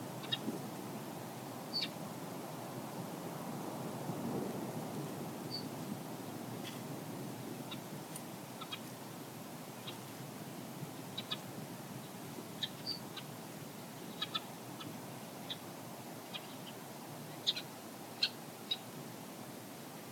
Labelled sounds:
Eurasian Tree Sparrow (Passer montanus)
- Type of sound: call